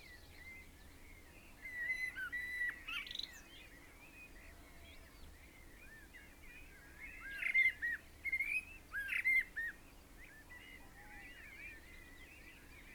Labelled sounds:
Common Blackbird (Turdus merula)